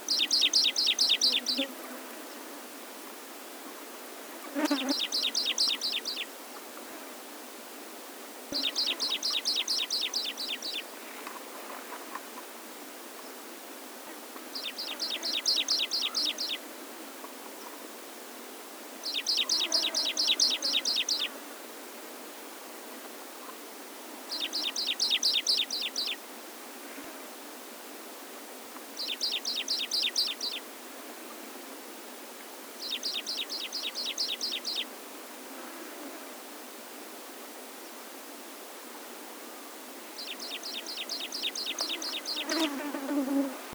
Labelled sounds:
Richard's Pipit (Anthus richardi)